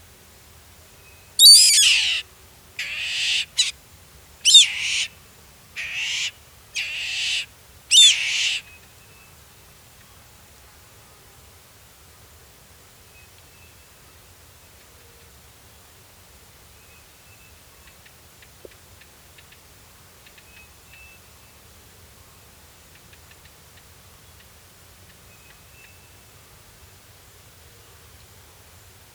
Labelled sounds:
Yellow-headed Caracara (Milvago chimachima)